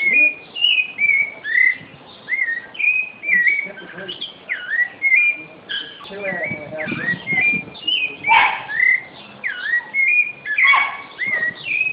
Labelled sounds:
Rufous-bellied Thrush (Turdus rufiventris)
- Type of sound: song